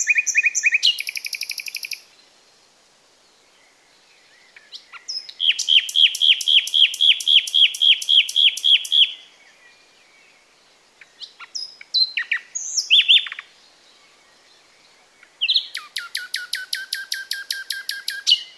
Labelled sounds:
Common Nightingale (Luscinia megarhynchos)
- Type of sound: Song